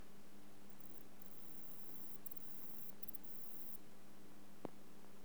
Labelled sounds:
Blackish Meadow Katydid (Conocephalus semivittatus)
- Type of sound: calling song
- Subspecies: semivittatus
- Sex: male
- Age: adult
- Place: New South Wales, Sydney, Australia
- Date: 1983-02-05 19:00
- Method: studio recording
- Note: Filename: cose8214_250.wav; light: position-detection lamp?; tape no.: R83-1; freisitzend, Mikroentfernung 8 cm; im Hintergrund CH4169 (Conocephalus albescens) singend (alternierend)